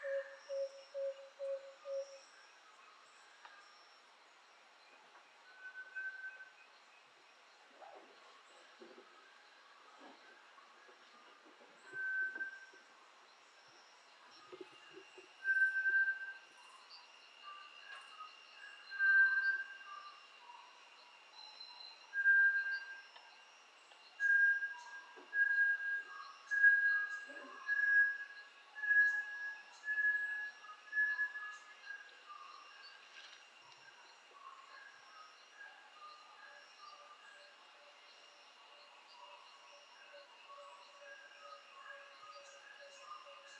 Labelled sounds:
Tawny-bellied Screech Owl (Megascops watsonii)
- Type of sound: song